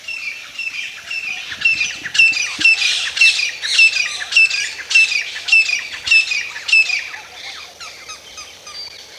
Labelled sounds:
Grey Francolin (Ortygornis pondicerianus)
- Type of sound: song
- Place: Ghasaula, Bharatpur, Rajasthan, India
- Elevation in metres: 180
- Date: 1986-02-15 17:15
- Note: At Eastern Boundary